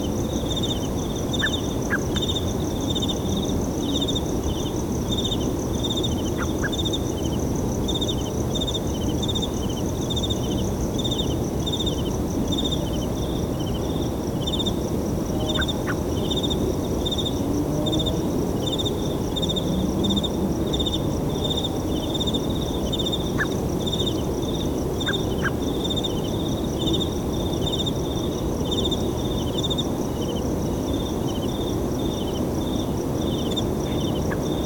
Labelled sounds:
Common Poorwill (Phalaenoptilus nuttallii)
- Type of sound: flight call
- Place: East Loma Alta Drive, Altadena, Los Angeles County, California, United States
- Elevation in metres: 460
- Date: 2018-03-12 19:36
- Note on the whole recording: Flight calls recorded at dusk while the bird was perched on a rock near the top of a roadcut on the edge of suburban neighborhood. Equipment: Sony PCM-M10 recorder, Sennheiser ME62 microphone, and a Telinga 22 inch parabola. Edits to the file: trimmed and normalized to -3 dB